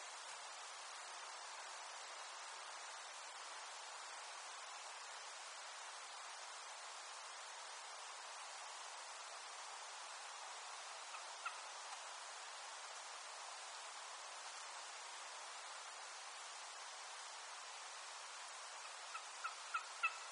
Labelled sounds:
Wilson's Snipe (Gallinago delicata)
- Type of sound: call